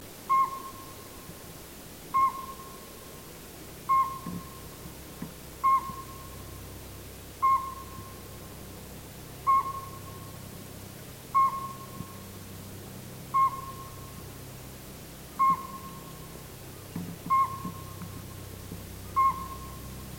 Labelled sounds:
Northern Pygmy Owl (Glaucidium californicum)
- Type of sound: call
- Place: Buckhorn Campground, San Gabriel Mountains, Los Angeles County, California, United States
- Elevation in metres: 2000
- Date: 2015-06-22 20:34